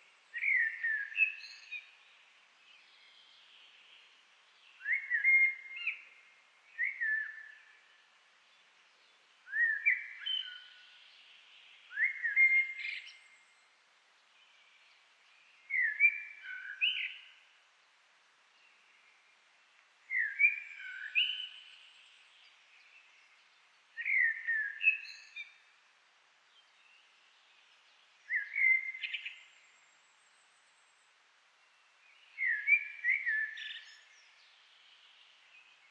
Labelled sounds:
Common Blackbird (Turdus merula)
- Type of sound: song